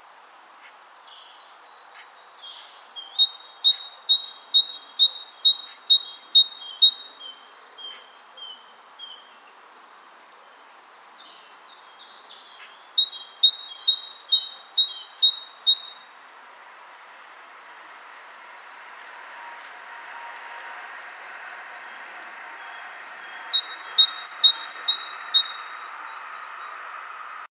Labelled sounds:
Great Tit (Parus major)
- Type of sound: song